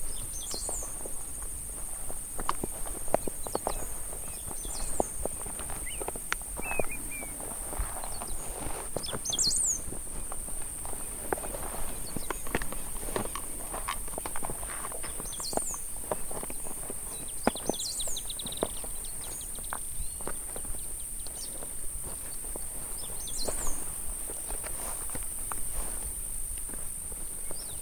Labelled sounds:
Ibera Seedeater (Sporophila digiacomoi)